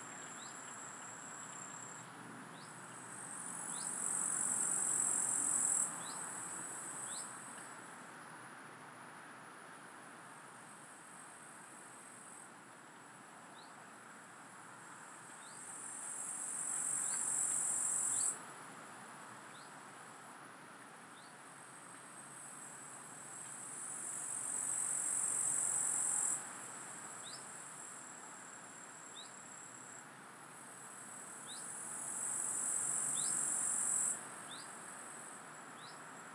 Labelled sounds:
Common Chiffchaff (Phylloscopus collybita)
- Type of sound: call